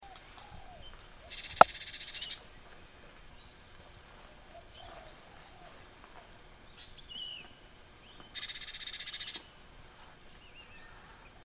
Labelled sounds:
Cinereous Tit (Parus cinereus)
- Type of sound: call
- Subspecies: templorum
- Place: Western Siem Pang area 2, Cambodia
- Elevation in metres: 70
- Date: 2011-02-16 08:00
- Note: [Split from Great Tit P. major]